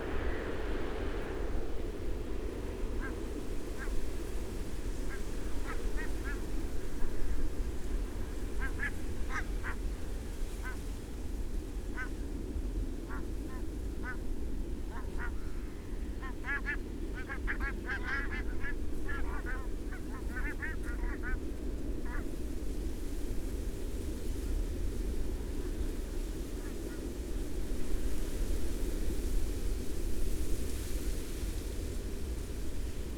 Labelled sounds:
Barnacle Goose (Branta leucopsis)
- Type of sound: flight call